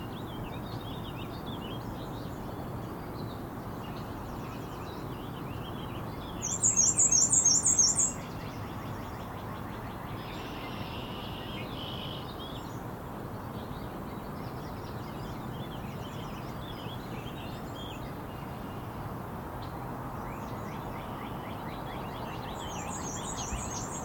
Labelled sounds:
Black-and-white Warbler (Mniotilta varia)
- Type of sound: song